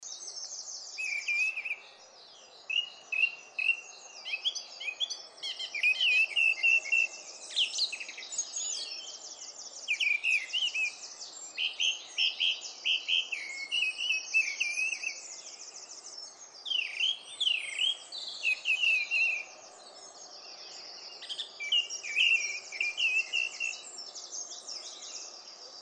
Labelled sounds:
Mistle Thrush (Turdus viscivorus)
- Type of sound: song
- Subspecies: viscivorus
- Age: adult
- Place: Great Britain (near Pendleton), Lancashire, England, United Kingdom
- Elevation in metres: 120
- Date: 2020-04-16 05:30